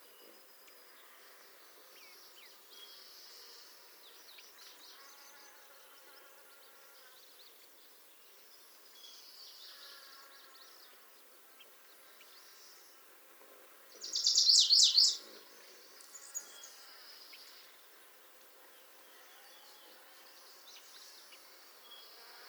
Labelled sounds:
Lazuli Bunting (Passerina amoena)
- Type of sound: song